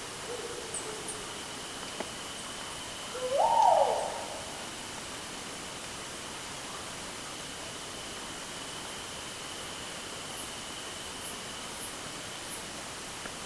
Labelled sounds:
African Wood Owl (Strix woodfordii)
- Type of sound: call